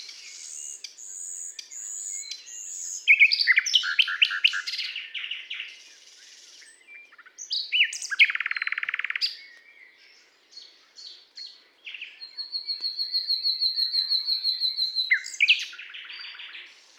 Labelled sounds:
Common Nightingale (Luscinia megarhynchos)
- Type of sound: song